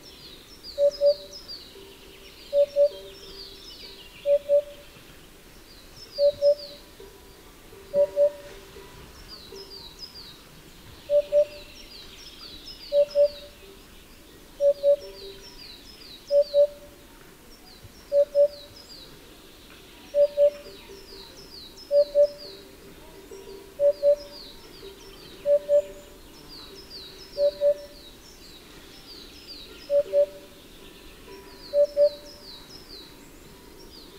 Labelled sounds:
Eurasian Hoopoe (Upupa epops)
- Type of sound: song